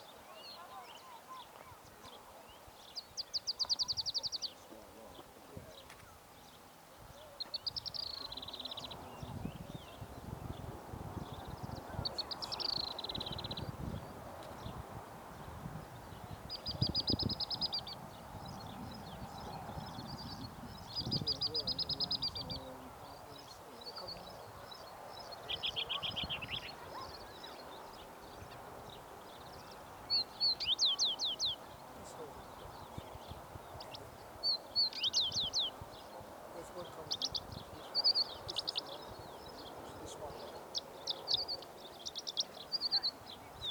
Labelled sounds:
Rufous-capped Lark (Calandrella eremica)
- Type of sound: song